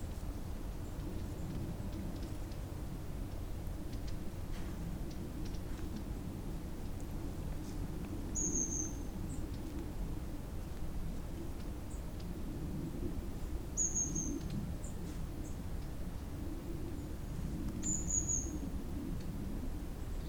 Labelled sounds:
Long-tailed Tit (Aegithalos caudatus)
- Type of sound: call